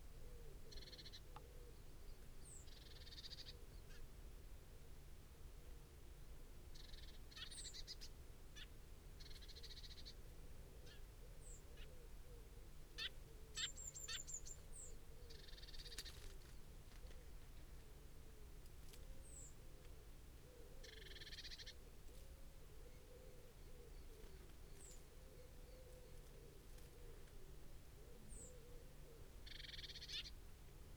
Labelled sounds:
Eurasian Blue Tit (Cyanistes caeruleus)
- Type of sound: call